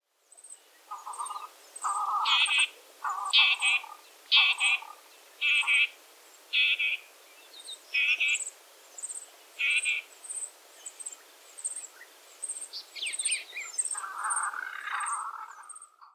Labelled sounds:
Southern Fiscal (Lanius collaris)
- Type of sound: call
- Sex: male
- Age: adult
- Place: Moqhaka Local Municipality, Northern Free State, Free State, South Africa
- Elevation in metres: 1300
- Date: 2021-03-05 05:30
- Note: Calling from top of tree next to ploghed land